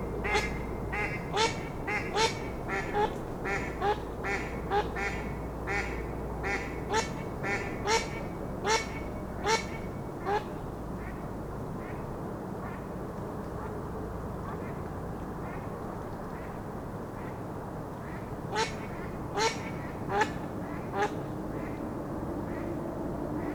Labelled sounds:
Mallard (Anas platyrhynchos)
- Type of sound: autumn call